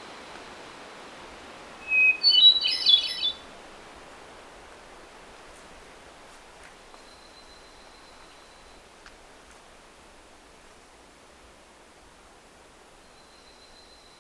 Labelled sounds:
Hermit Thrush (Catharus guttatus)
- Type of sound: song